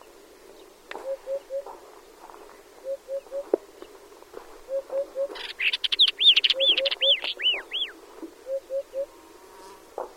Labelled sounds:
Isabelline Wheatear (Oenanthe isabellina)
- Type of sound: song
- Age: adult
- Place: Mtisdziri, Tbilisi, Georgia
- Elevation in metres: 480
- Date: 2022-05-14 12:00
- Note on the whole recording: Ik weet niet of alle geluiden van de izabeltapuit komen, die van de hop in ieder geval niet